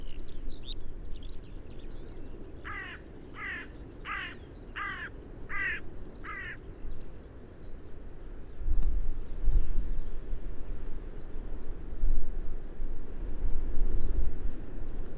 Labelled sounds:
Carrion Crow (Corvus corone)
- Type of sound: call, flight call
- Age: adult
- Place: Ryedale District, (near West Lutton), North Yorkshire, England, United Kingdom
- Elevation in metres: 100
- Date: 2020-03-10 06:38
- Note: Crow call ... parabolic dpa 4060s to MixPre3 ... not filtered ... background noise